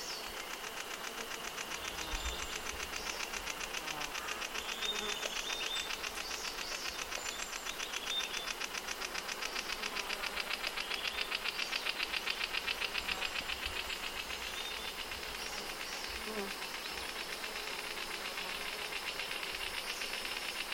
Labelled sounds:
Brown Bush Warbler (Locustella luteoventris)
- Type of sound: song